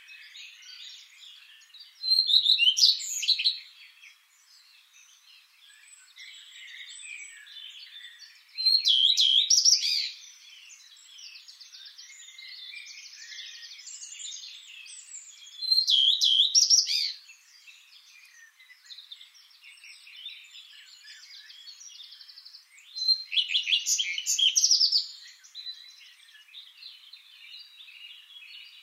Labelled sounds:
Common Redstart (Phoenicurus phoenicurus)
- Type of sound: song